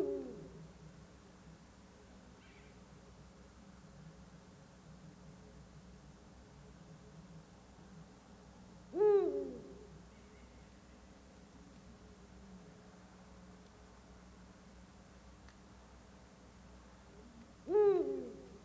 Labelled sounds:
Eurasian Eagle-Owl (Bubo bubo)
- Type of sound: song